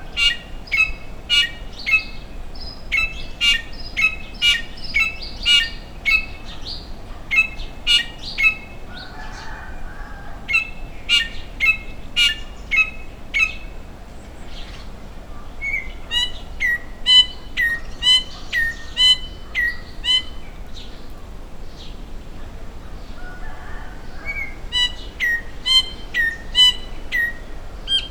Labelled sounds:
Crested Drongo (Dicrurus forficatus)
- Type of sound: dawn song